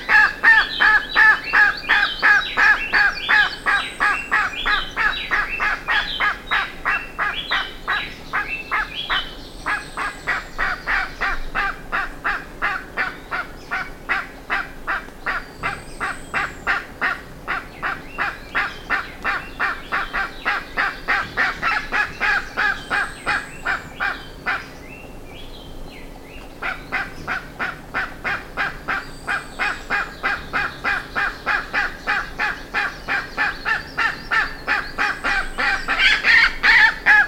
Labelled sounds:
Andean Guan (Penelope montagnii)
- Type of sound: call